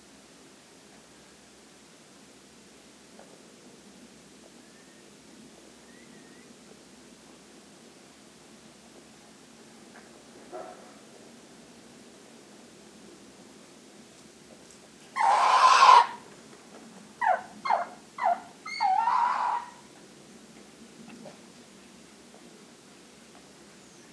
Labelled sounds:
Tawny Owl (Strix aluco)
- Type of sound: call